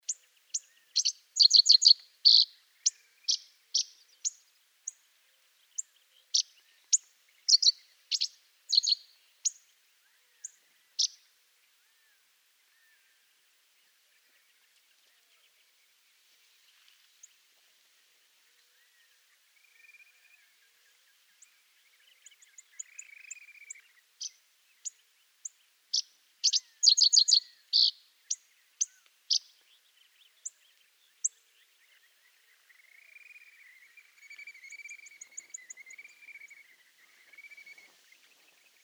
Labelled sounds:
Botteri's Sparrow (Peucaea botterii)
- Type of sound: song
- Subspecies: arizonae
- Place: State Line Road, Hidalgo County, New Mexico, United States
- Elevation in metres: 1200
- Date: 2015-05-26 07:04